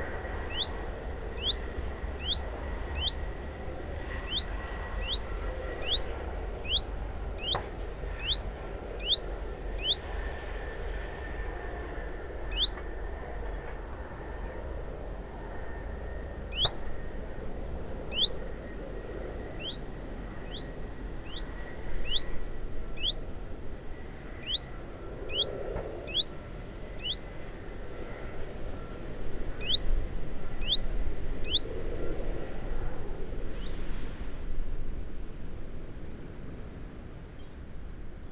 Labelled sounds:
Common Chiffchaff (Phylloscopus collybita)
- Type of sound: call